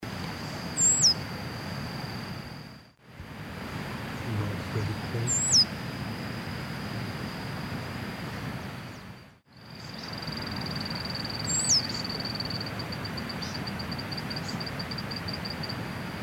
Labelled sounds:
Shiny Cowbird (Molothrus bonariensis)
- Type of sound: call
- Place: El Oro: Reserva Buenaventura 9 km WNW Piñas, Ecuador
- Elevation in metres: 1050
- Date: 2013-03-19 12:55
- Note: On telephone wire in pasture